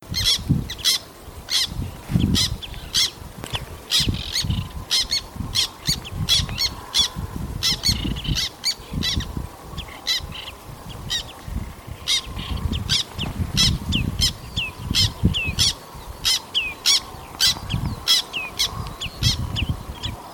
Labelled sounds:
Black Tern (Chlidonias niger)
- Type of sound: call
- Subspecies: niger
- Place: Wizna meadows at Narew river, Poland
- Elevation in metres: 75
- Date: 2009-06-16